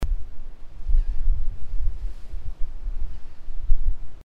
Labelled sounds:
Laughing Gull (Leucophaeus atricilla)
- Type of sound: flight call
- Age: juvenile
- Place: Playa del Carmen, Solidaridad, Quintana Roo, Mexico
- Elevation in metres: 0
- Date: 2023-04-27 07:00